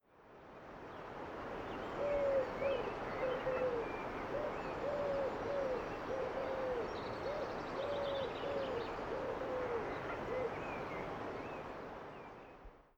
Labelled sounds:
Common Wood Pigeon (Columba palumbus)
- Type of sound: song
- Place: Gémenos, Bouches-du-Rhône, Provence-Alpes-Côte d'Azur, France
- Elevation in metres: 220
- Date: 2017-06-18 08:00
- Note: SennheiserME66-K6/ZOOM H2n ; Low Pass Filter 1000Hz 6db